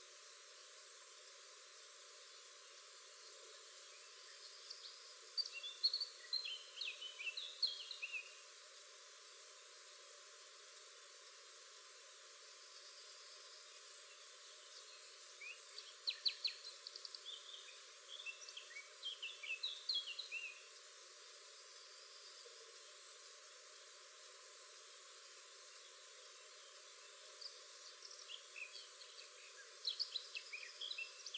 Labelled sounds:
Eurasian Blackcap (Sylvia atricapilla)
- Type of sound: song